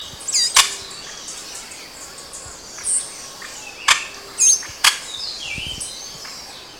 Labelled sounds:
Crested Oropendola (Psarocolius decumanus)
- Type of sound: call
- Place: Yacambu NP, Lara, Venezuela
- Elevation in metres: 1300
- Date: 1993-05-15
- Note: ID certainty 100%. (Archiv. tape 4 side A track 35 seq. A)